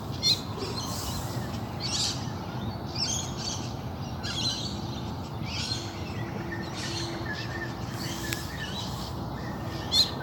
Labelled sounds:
White-breasted Woodswallow (Artamus leucorynchus)
- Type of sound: call
- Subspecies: leucopygialis
- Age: adult
- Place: Bundaberg Central, Bundaberg Regional, Queensland, Australia
- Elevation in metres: 10
- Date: 2020-10-01 06:33
- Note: two squeaky calls, one at beginning of recording, one at the end